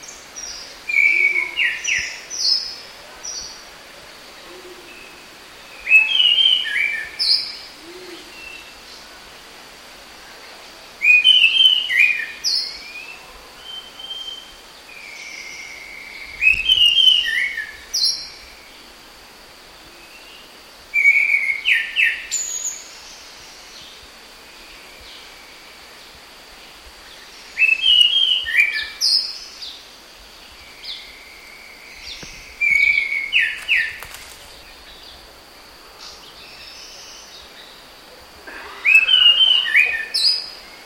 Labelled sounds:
Orange-sided Thrush (Geokichla peronii)
- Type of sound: song